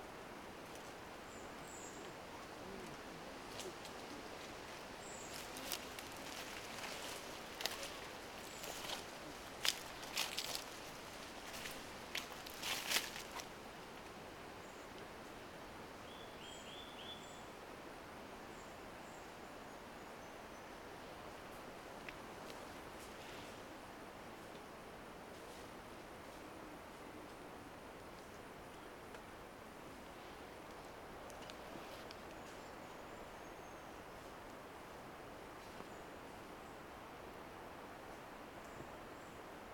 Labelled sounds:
Rusty-winged Starling (Aplonis zelandica)
- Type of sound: call